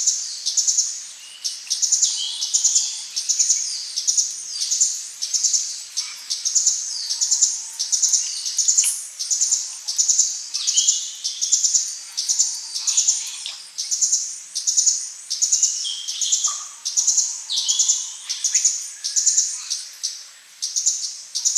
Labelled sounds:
Fire-breasted Flowerpecker (Dicaeum ignipectus)
- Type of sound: call